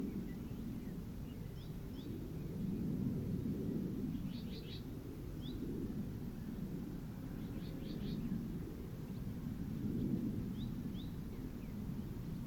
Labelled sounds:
Common Whitethroat (Curruca communis)
- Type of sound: alarm call, call
- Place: Region Hannover (near Uetze), Niedersachsen, Germany
- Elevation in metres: 60
- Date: 2021-04-30 20:20